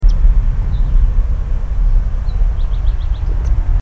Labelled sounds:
Palm Warbler (Setophaga palmarum)
- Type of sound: call
- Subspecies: palmarum
- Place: Minatitlan, refineria de SAnta Alejandrina, Veracruz, Mexico
- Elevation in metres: 40
- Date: 2013-03-28 08:30
- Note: Palm-Warbler9842